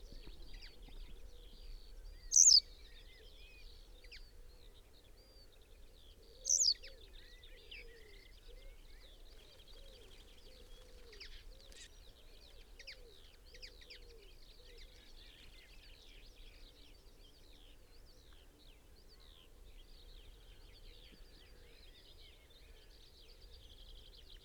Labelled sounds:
Western Yellow Wagtail (Motacilla flava)
- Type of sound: call
- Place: Ryedale District (near Helperthorpe), North Yorkshire, England, United Kingdom
- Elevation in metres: 80
- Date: 2014-06-02 06:06